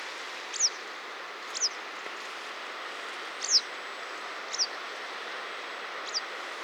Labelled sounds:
Western Yellow Wagtail (Motacilla flava)
- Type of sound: flight call
- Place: Île-de-Sein, Finistère, Bretagne, France
- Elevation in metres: 0
- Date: 2019-10-06 09:00